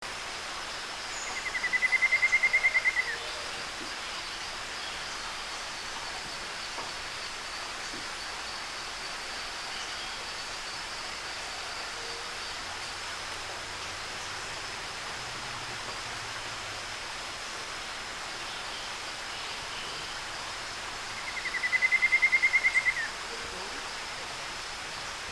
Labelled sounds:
Rusty-breasted Antpitta (Grallaricula ferrugineipectus)
- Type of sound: song
- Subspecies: ferrugineipectus
- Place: near La Minca below RNA El Dorado, Sierra de Santa Marta, Magdalena, Colombia
- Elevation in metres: 1600
- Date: 2010-02-07 11:00
- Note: song is quite similar to subspecies rara but very different to southern leymebambae which is surely a different species